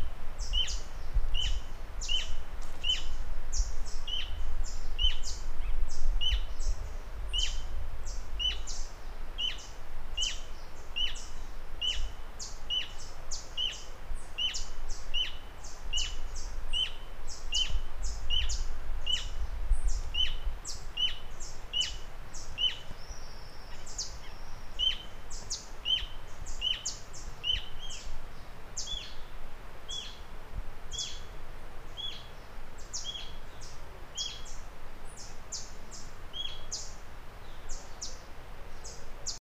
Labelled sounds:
Rufous-tailed Jacamar (Galbula ruficauda)
- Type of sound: call